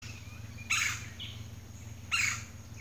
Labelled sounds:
Yucatan Woodpecker (Melanerpes pygmaeus)
- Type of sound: call
- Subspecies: tysoni
- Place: El Bight, Guanaja, Bay Islands, Honduras
- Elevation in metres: 30
- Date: 2017-02-16 06:30
- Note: One note call!